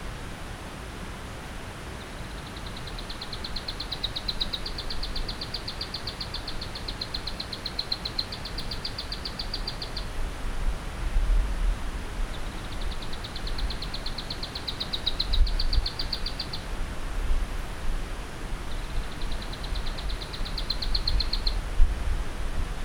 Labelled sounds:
Silvery-fronted Tapaculo (Scytalopus argentifrons)
- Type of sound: song